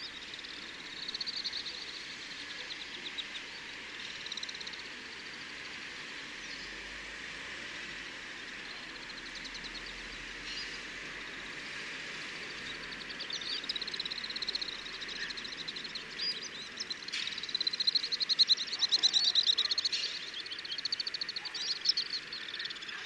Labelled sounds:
Alpine Swift (Tachymarptis melba)
- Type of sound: flight call